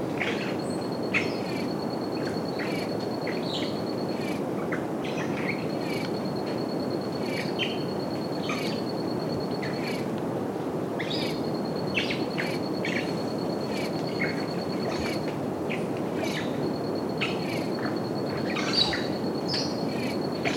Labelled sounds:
Red-bellied Grackle (Hypopyrrhus pyrohypogaster)